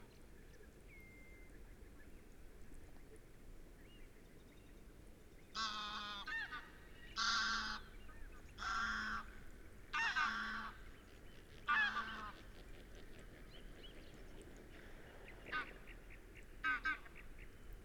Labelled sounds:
Greylag Goose (Anser anser)
- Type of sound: call
- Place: Dervaig, Argyll and Bute, United Kingdom
- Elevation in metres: 0
- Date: 2015-04-12 21:06